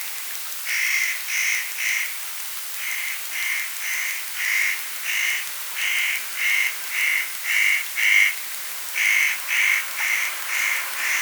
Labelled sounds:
Spotted Nutcracker (Nucifraga caryocatactes)
- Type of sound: alarm call, call
- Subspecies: caryocatactes
- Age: adult
- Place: Krimml (near Wald im Pinzgau), Zell am See District, Salzburg, Austria
- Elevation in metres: 1700
- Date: 2022-07-24 11:00
- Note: High Pass Filter: 1,5 kHz